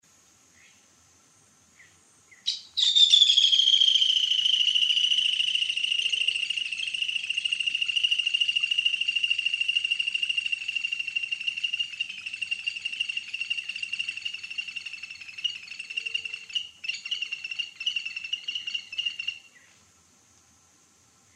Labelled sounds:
Russet-crowned Crake (Rufirallus viridis)
- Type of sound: song
- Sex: female, male
- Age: adult
- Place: Coqueiro Seco, Alagoas, Brazil
- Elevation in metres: 20
- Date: 2021-05-02 07:30